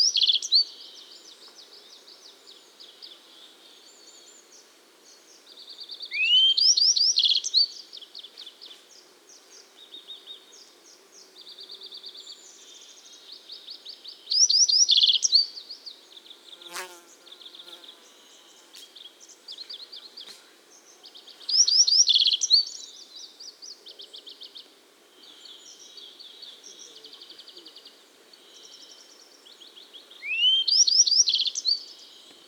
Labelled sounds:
Yellow-browed Bunting (Emberiza chrysophrys)
- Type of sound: song